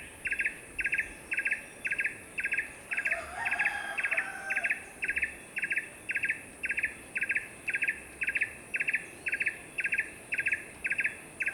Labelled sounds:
Yellow-eared Barbet (Psilopogon australis)
- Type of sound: song